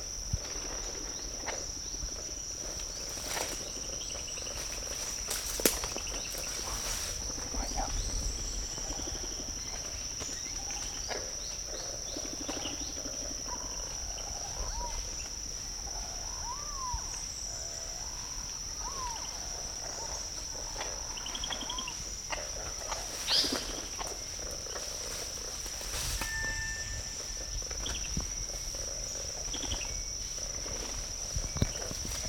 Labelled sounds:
Sumba Green Pigeon (Treron teysmannii)
- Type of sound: call